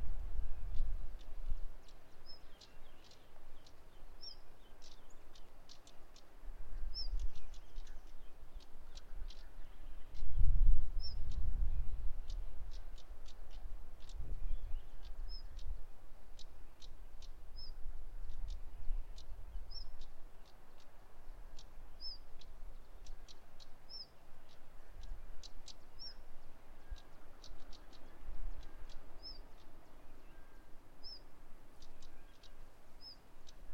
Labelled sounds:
African Stonechat (Saxicola torquatus)
- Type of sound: call